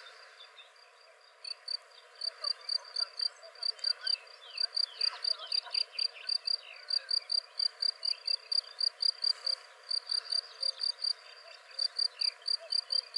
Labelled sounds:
Field Cricket (Gryllus campestris)
- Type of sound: song